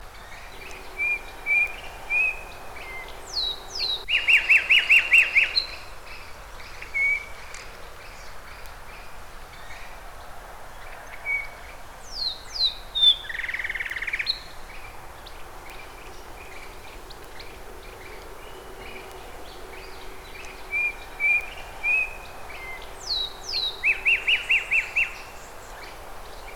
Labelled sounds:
Banded Wren (Thryophilus pleurostictus)
- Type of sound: ID certainty 90%. (Archiv. tape 123 side A track 29 seq. A)